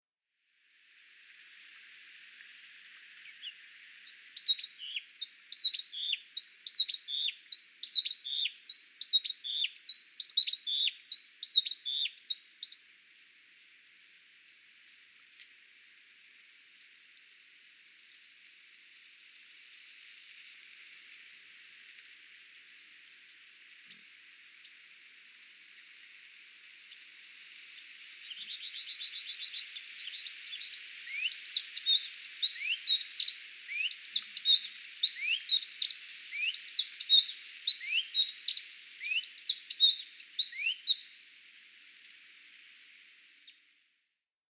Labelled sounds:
Timberline Wren (Thryorchilus browni)
- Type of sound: song
- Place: Providencia road, Cerro de la Muerte, San José, Costa Rica
- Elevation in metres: 2800
- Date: 2010-03-18 14:30